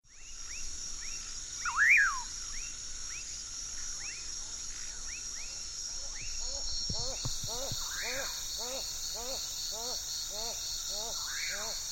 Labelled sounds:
Pauraque (Nyctidromus albicollis)
- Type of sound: song
- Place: Onverwacht, Suriname
- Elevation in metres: 20
- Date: 2014-03-12 05:30
- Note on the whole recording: Bank of the Para River